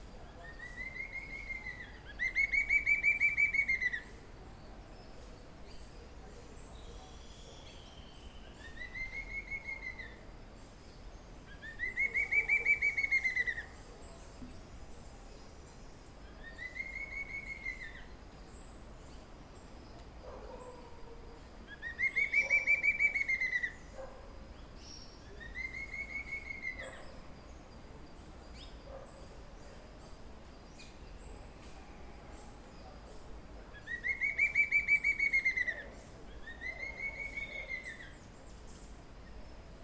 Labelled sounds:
Spot-breasted Antvireo (Dysithamnus stictothorax)
- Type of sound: song
- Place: Jardim Botânico de Rio de Janeiro/Rio de Janeiro/Brasil, Brazil
- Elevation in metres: 10
- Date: 2016-06-12 09:00